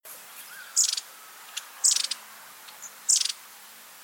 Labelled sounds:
Long-tailed Tit (Aegithalos caudatus)
- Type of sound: call
- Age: adult
- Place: Baubigny, Côte-d'Or, Bourgogne-Franche-Comté, France
- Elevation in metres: 400
- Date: 2020-03-11 11:00
- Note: Territorial pair